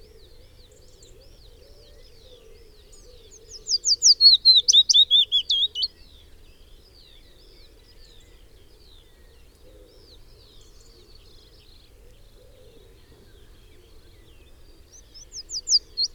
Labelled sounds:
Willow Warbler (Phylloscopus trochilus)